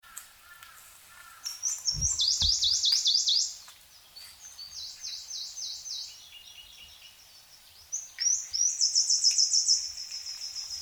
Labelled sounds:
Claudia's Leaf Warbler (Phylloscopus claudiae)
- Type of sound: song
- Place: Lingshan, Mentougou, Beijing Shi, China
- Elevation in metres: 1600
- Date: 2023-06-18 08:30